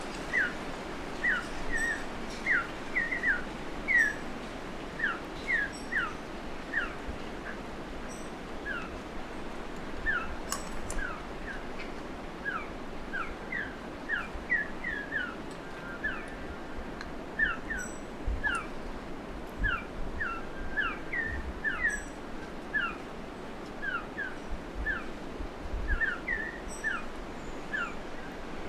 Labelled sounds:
Plain Antvireo (Dysithamnus mentalis)
- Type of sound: call
- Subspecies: spodionotus
- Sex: female, male
- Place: Caracaraí, Roraima, Brazil
- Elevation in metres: 700
- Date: 2016-02-02 07:00